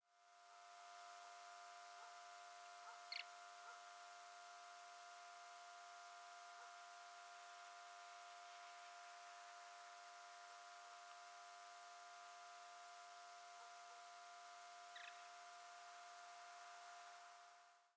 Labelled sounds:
Greater Sand Plover (Charadrius leschenaultii)
- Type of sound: nocturnal flight call
- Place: Stepnoy, Sozak, South Kazakhstan Province, Kazakhstan
- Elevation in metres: 260
- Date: 2022-04-20 02:22